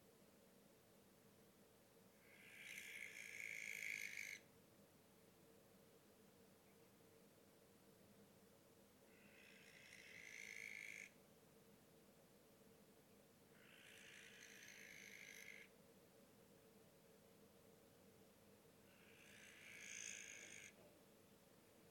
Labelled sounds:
Western Barn Owl (Tyto alba)
- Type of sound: song